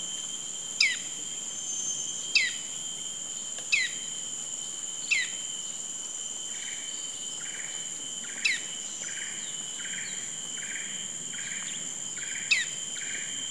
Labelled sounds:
Dark-necked Tailorbird (Orthotomus atrogularis)
- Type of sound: call